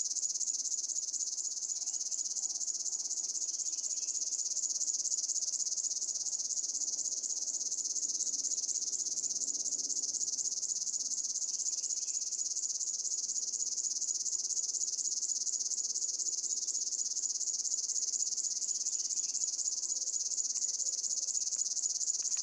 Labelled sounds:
River Warbler (Locustella fluviatilis)
- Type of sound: song